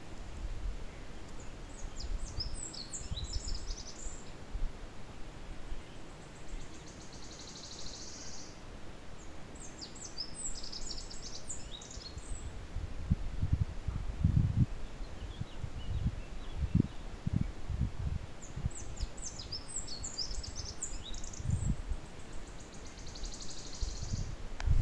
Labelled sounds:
Rock Bunting (Emberiza cia)
- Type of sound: song
- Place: San Massimo, Province of Campobasso, Molise, Italy
- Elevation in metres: 1700
- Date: 2023-05-25 11:30